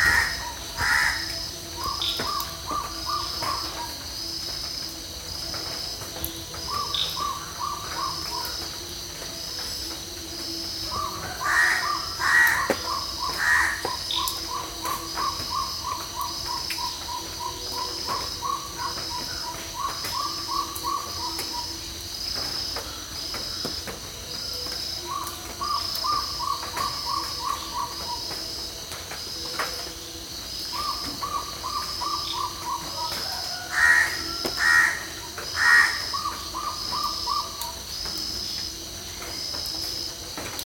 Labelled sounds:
Jungle Owlet (Glaucidium radiatum)
- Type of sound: call